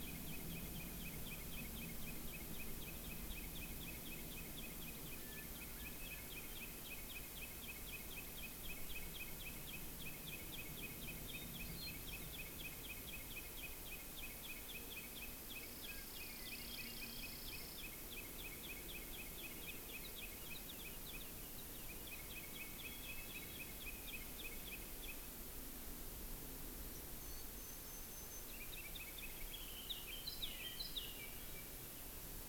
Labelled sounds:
Ruby-crowned Kinglet (Corthylio calendula)